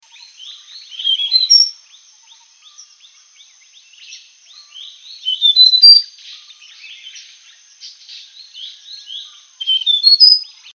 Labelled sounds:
Yellow-bellied Warbler (Abroscopus superciliaris)
- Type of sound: song
- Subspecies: euthymus
- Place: Cát Tiên National Park, Vietnam
- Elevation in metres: 140
- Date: 2010-03-05